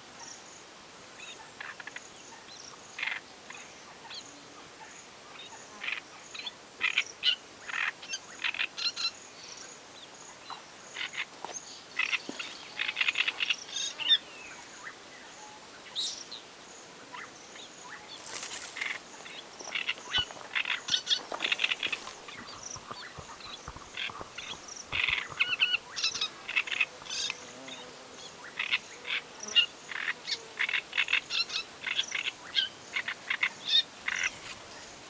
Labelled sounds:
Great Reed Warbler (Acrocephalus arundinaceus)
- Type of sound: song